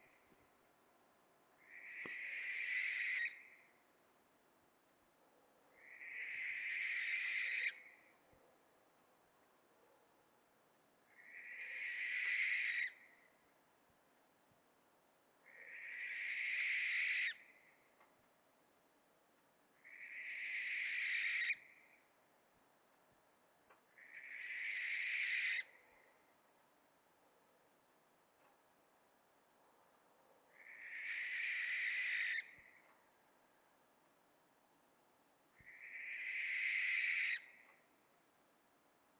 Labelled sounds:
Western Barn Owl (Tyto alba)
- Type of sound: song
- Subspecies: guttata
- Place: Pyrzyce, pyrzycki, Zachodniopomorskie, Poland
- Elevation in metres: 40
- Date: 2021-04-01 02:00